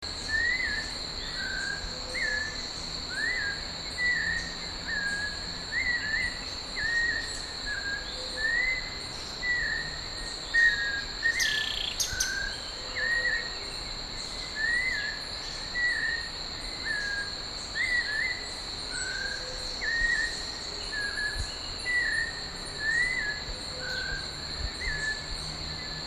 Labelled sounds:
White-necked Thrush (Turdus albicollis)
- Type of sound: song
- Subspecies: phaeopygoides
- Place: Asa Wright Nature Center, Trinidad & Tobago
- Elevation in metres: 300
- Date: 2011-05-01